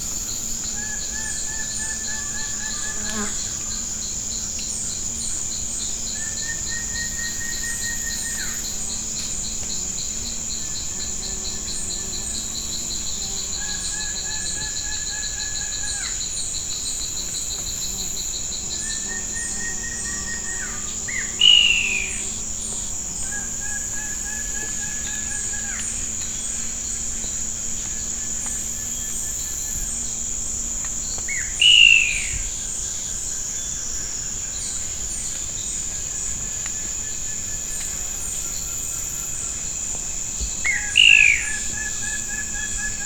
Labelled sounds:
Riparian Antbird (Cercomacroides fuscicauda)
- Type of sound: song